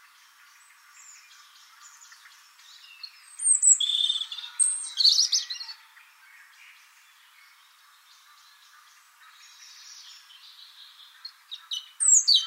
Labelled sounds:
European Robin (Erithacus rubecula)
- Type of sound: song